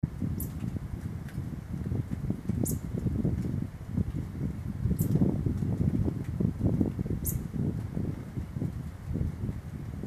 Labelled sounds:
Ecuadorian Hillstar (Oreotrochilus chimborazo)
- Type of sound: alarm call, call
- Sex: female
- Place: Lentag, Santa Isabel, Azuay, Ecuador
- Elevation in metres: 3800
- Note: canto realizado antes de ingresar al nido